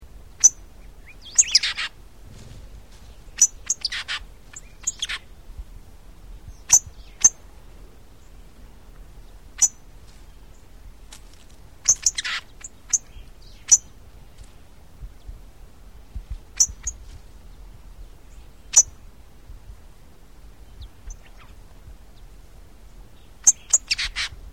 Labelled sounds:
Golden-billed Saltator (Saltator aurantiirostris)
- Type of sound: alarm call, song, alarm calls and song
- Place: Quebrada Mojón, Cochabamba 3300 -, Bolivia
- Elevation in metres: 3600
- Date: 1992-09-04